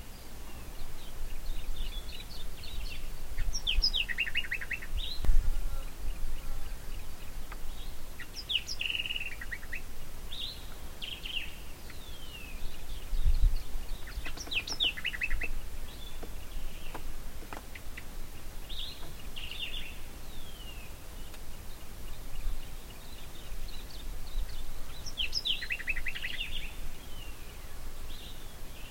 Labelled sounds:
Layard's Warbler (Curruca layardi)
- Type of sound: song